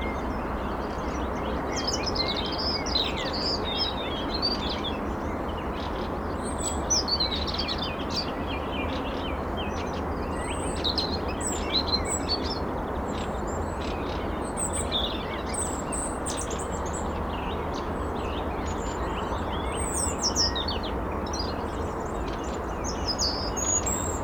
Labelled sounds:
European Robin (Erithacus rubecula)
- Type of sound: song